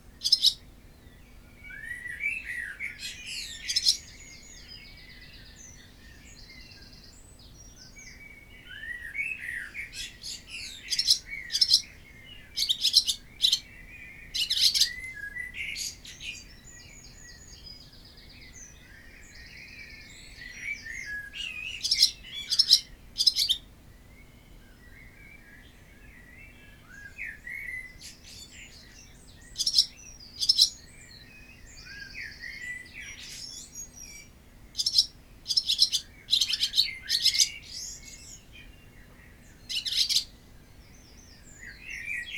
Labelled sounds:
Barn Swallow (Hirundo rustica)
- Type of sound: song